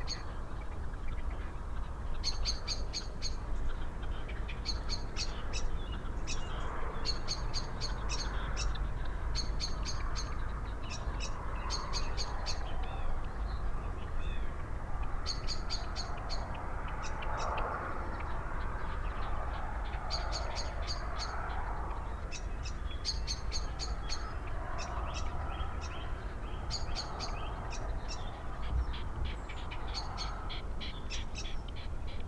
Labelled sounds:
Common Blackbird (Turdus merula)